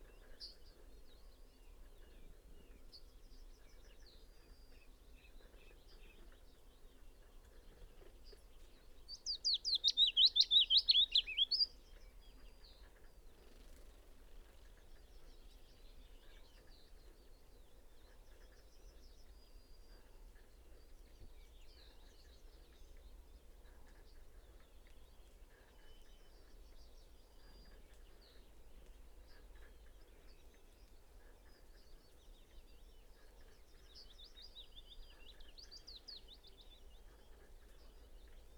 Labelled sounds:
Willow Warbler (Phylloscopus trochilus)